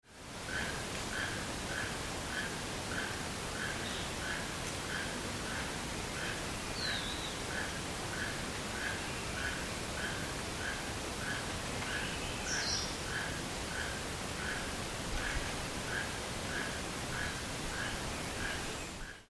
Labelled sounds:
Keel-billed Toucan (Ramphastos sulfuratus)
- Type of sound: song
- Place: Lamanai Outpost Lodge, Belize
- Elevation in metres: 20
- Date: 2011-04-01